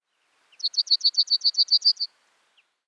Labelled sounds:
Yellowhammer (Emberiza citrinella)
- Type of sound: subsong
- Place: Kõrgessaare Parish, Hiiumaa, Estonia
- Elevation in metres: 20
- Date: 2022-05-01 07:00